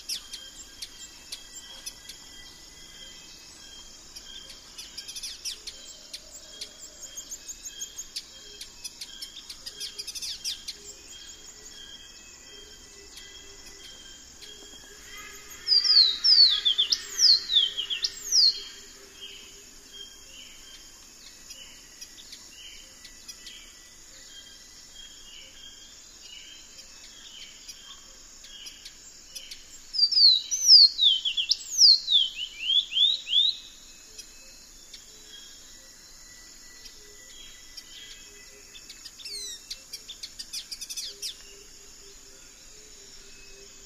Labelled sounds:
Dusky Crested Flycatcher (Elminia nigromitrata)
- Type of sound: song